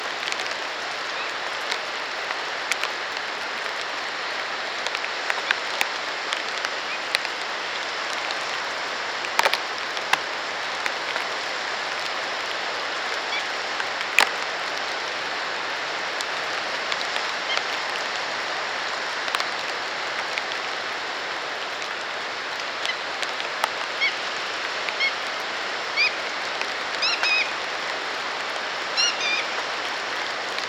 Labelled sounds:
Bar-tailed Godwit (Limosa lapponica)
- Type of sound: nocturnal flight call
- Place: Île-de-Sein, Finistère, Bretagne, France
- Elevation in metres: 0
- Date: 2019-10-08 00:00